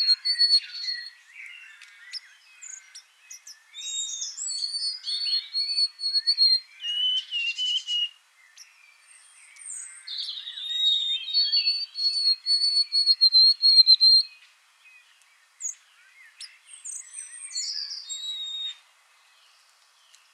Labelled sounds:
White-throated Sparrow (Zonotrichia albicollis)
- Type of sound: song